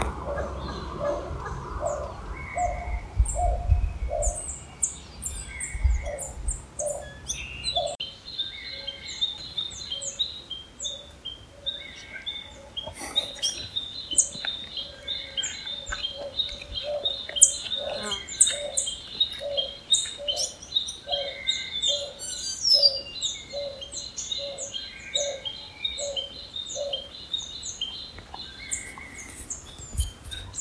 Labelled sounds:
Narina Trogon (Apaloderma narina)
- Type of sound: call
- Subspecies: narina
- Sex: male
- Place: Oribi Gorge NR, KwaZulu-Natal, South Africa
- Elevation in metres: 220
- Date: 2020-10-17 09:40